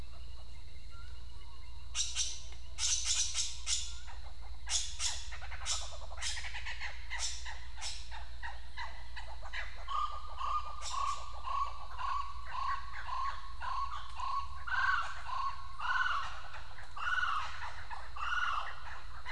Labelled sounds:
Blue-winged Kookaburra (Dacelo leachii)
- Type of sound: duet, song
- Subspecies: leachii
- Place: NOU01, Kakadu, West Arnhem Shire, Northern Territory, Australia
- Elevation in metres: 30
- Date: 2018-04-18 6:50
- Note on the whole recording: Quite a nice bout, perhaps duet of 2 birds